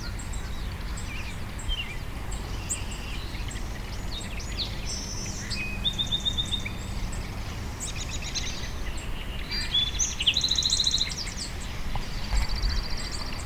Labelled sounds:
American Yellow Warbler (Setophaga aestiva)